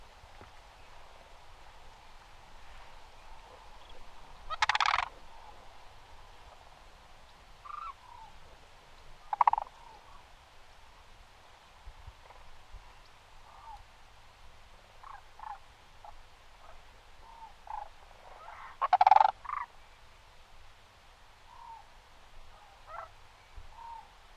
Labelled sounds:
Sandhill Crane (Antigone canadensis)
- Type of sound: ID certainty 100%. (Archiv. tape 500 side A track 354 seq. A)